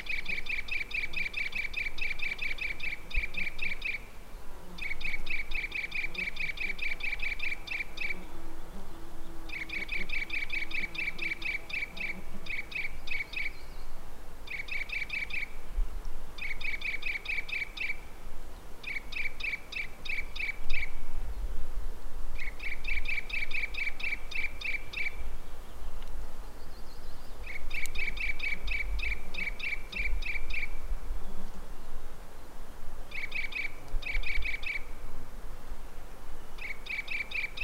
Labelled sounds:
Ruby-crowned Kinglet (Corthylio calendula)